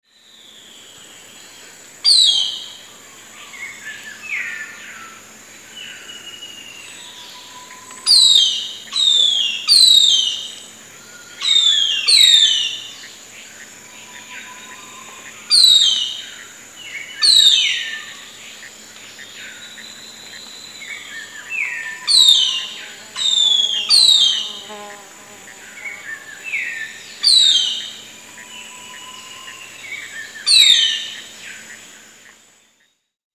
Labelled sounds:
White-browed Hawk (Leucopternis kuhli)
- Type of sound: song
- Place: Cristalino Jungle Lodge, MT, Brazil
- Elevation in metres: 260
- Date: 2012-06-22 07:00